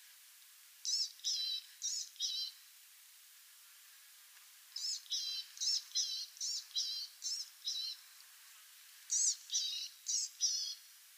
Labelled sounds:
Blue-grey Gnatcatcher (Polioptila caerulea)